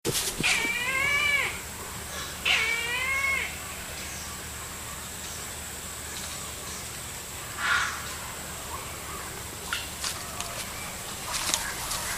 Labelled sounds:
Brahminy Kite (Haliastur indus)
- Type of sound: call
- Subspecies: indus
- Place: Kumarakom Bird Reserve, Kerala, India
- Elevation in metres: 5
- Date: 2006-02-10 09:00